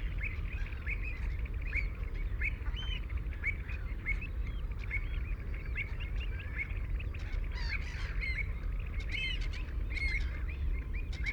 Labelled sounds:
Pied Avocet (Recurvirostra avosetta)